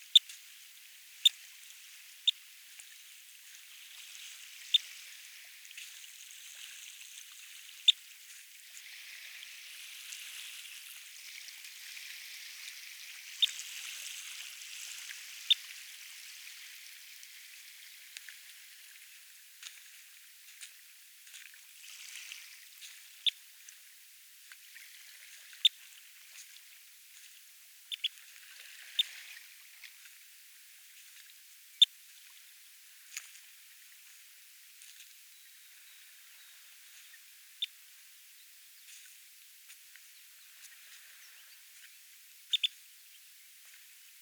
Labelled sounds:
Wilson's Plover (Charadrius wilsonia)
- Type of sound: alarm call, call
- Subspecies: beldingi
- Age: adult
- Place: Isla Santa María, Mexico
- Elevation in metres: 10
- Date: 2020-06-05 07:00